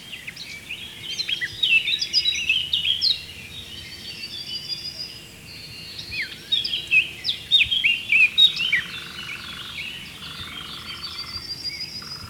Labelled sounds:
Eurasian Blackcap (Sylvia atricapilla)
- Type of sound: song